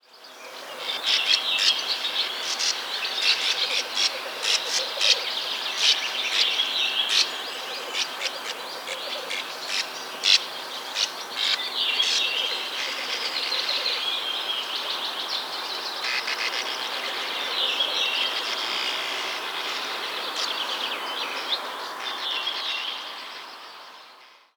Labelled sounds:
Sand Martin (Riparia riparia)
- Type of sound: call
- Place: Kirkonkylä, Vaala, Kainuu, Finland
- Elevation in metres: 120
- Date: 2022-05-27 05:40
- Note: Colony under railway bridge